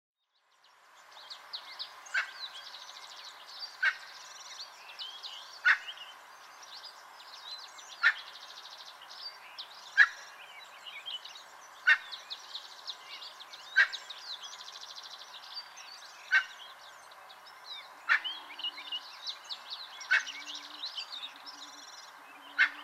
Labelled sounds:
Cape Spurfowl (Pternistis capensis)
- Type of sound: call
- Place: Paarl Mountain area, Paarl, Western Cape, South Africa
- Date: 2017-09-17 07:30